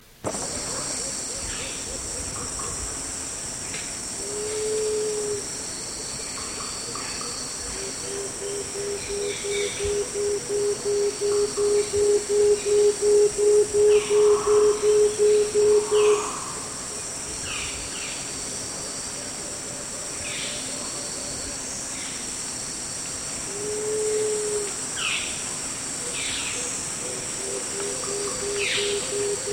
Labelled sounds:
Stephan's Emerald Dove (Chalcophaps stephani)
- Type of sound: song
- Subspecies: stephani
- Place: Kai Besar, Indonesia
- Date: 1998-03-26
- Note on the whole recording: Previously published on AVoCet as AV4960. Certainty: 100%. ID determined by: not specifically indicated; recordist normally sees birds recorded and indicates if any question. GPS: Estimate from Google Earth. Habitat: in tall secondary forest